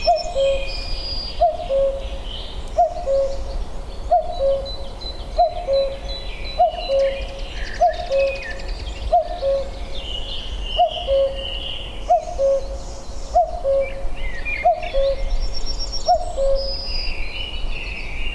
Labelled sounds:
Common Cuckoo (Cuculus canorus)
- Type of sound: song
- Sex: male
- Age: adult
- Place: Libramont-Chevigny, Luxembourg, Wallonie, Belgium
- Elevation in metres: 440
- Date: 2021-05-19 08:30